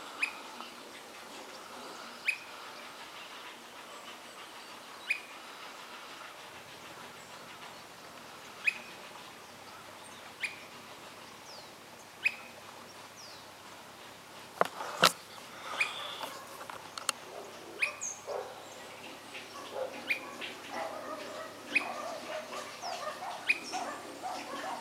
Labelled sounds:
Brown-crested Flycatcher (Myiarchus tyrannulus)